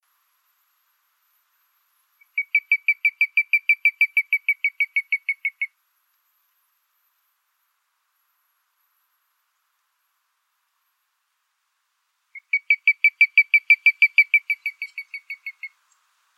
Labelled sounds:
Olive-crowned Crescentchest (Melanopareia maximiliani)
- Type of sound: song
- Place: Along road down to the Río Khatu; near Inquisivi, La Paz, Bolivia
- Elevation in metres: 2300
- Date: 2015-05-10 07:30